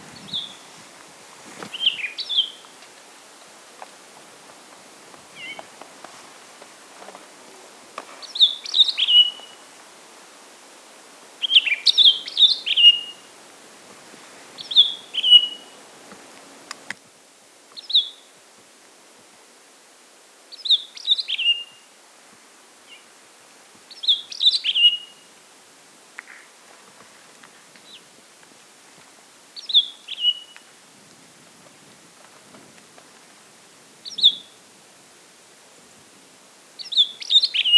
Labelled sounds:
Townsend's Solitaire (Myadestes townsendi)
- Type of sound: song
- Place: Mormon Lake, Coconino County, Arizona, United States
- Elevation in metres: 2200
- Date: 2014-11-20 09:30
- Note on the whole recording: High pass filter ran and amplified. Same individual as recording XC282421 which was recorded just before this recording. Bird was coming into a spring (Dairy Spring) on the side of the lake. Many species were using this spring as overall standing water was frozen except for here. Mixed pine forest dominated by Ponderosa Pine (Pinus ponderosa) with deciduous trees by the spring